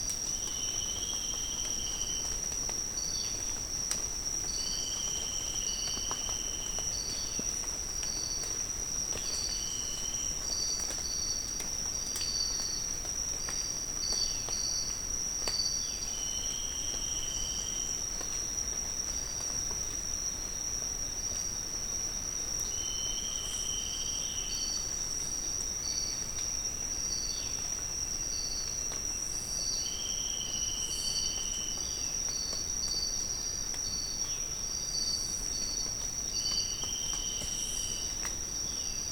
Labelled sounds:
Trilling Gnatwren (Ramphocaenus melanurus)
- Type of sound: call
- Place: Estação Ecológica de Murici, Alagoas, Brazil
- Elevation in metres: 550
- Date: 2007-03-18 5:41